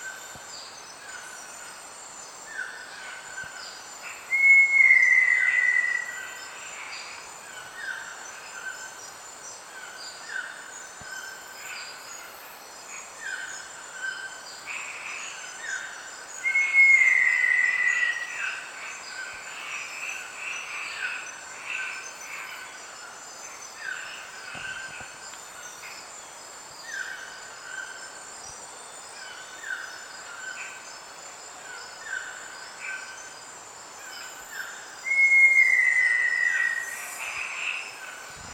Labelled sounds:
Little Tinamou (Crypturellus soui)
- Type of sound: song